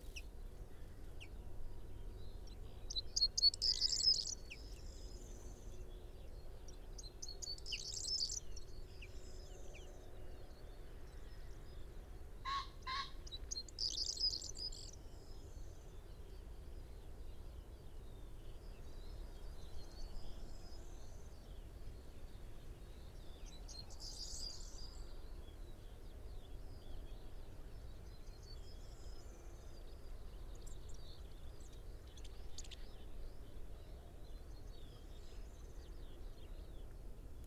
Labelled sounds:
Corn Bunting (Emberiza calandra)
- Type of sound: song